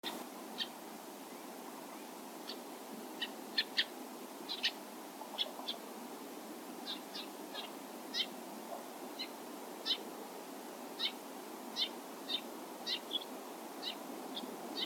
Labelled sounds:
Eurasian Tree Sparrow (Passer montanus)
- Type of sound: call, song
- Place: Augsburg, Siebenbrunn, wagu.wis, Germany
- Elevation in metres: 500
- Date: 2017-04-22 10:00